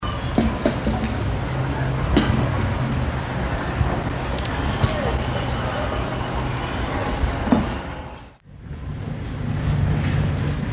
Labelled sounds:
Tumbes Hummingbird (Thaumasius baeri)
- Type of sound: call
- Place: Loja: Zapotillo, Ecuador
- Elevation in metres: 280
- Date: 2003-01-09 15:30